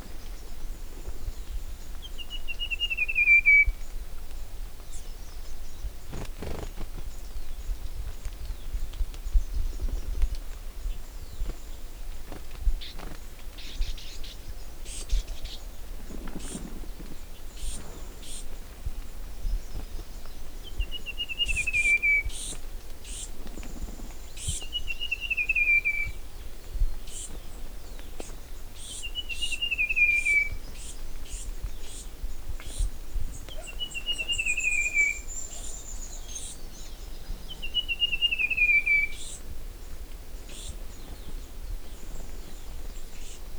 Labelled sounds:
Russet-crowned Warbler (Myiothlypis coronata)
- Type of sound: song
- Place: Calacali, 1.5Km desde la "Y a Moraspungo, Hacienda grande Amarilla, Ecuador
- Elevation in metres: 3000
- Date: 2023-05-21 06:44